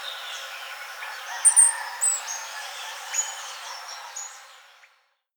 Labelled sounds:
Rufous-tailed Hummingbird (Amazilia tzacatl)
- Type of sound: song
- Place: Mana Dulce, Cundinamarca, Colombia
- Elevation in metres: 380
- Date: 2020-03-21 06:00